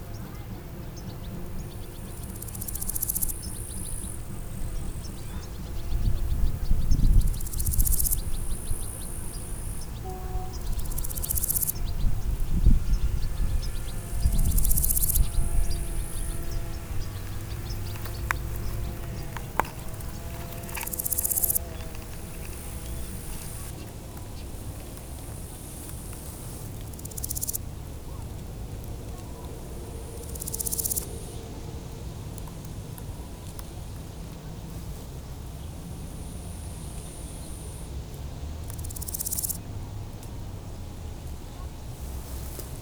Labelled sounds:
Chrysochraon dispar
- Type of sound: calling song
- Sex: male
- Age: adult
- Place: Cheboksary, Gorod Cheboksary, Chuvashia, Russian Federation
- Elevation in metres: 140
- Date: 2023-08-30 12:30